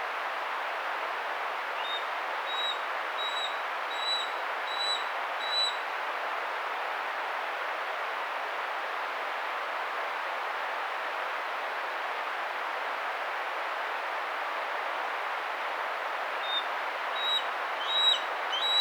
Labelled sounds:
Harris's Hawk (Parabuteo unicinctus)